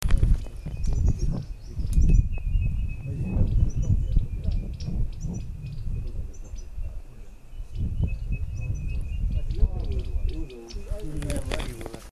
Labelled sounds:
White-throated Tyrannulet (Mecocerculus leucophrys)
- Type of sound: call
- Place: RNA El Dorado, Sierra de Santa Marta, Magdalena, Colombia
- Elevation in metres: 2200